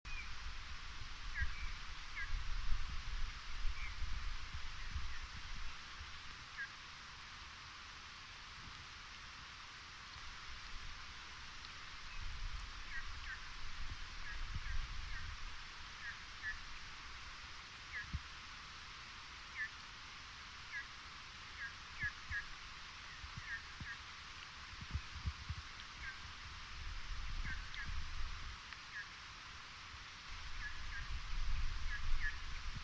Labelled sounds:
Eurasian Bullfinch (Pyrrhula pyrrhula)
- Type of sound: call
- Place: Marmora, Italy
- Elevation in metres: 1650
- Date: 2011-02-12
- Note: Trumpet call Ssp. Pyrrhula?